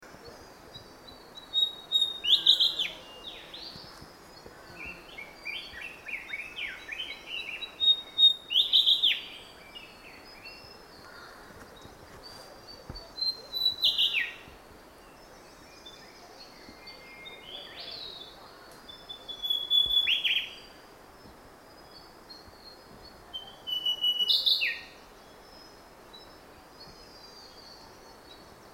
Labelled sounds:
Grey-bellied Tesia (Tesia cyaniventer)
- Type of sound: song
- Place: near Xianfeng temple, Emei Shan, Sichuan, China
- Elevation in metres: 1800
- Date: 2014-07-22 08:32
- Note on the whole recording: Recorded from the main trail just past Xianfeng temple when walking uphill. Tricky bird circling around us through bamboo/understorey, crossing the path several times, in response to playback of its own call, recorded a little earlier. It took us quite a few minutes to get some decent views of the bird who made this (to us mysterious) call. Surprisingly, it turned out to be a Grey-bellied Tesia (small stocky bird with grey belly, clear eyebrow and greenish-brown back). As far as I could find so far, there are no previous records for this species from Emei Shan. Its known range in China is listed as West Yunnan, SE Xizang and Guangxi (source: HBW). Interested to hear any thoughts on this record(ing). Fellow observers: Ben Wielstra and Roland Zeidler. Recorded with internal microphone of Edirol R09-HR